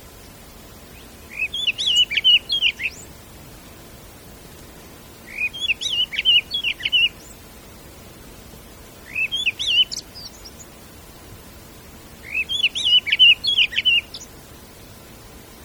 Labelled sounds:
Chiguanco Thrush (Turdus chiguanco)
- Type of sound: song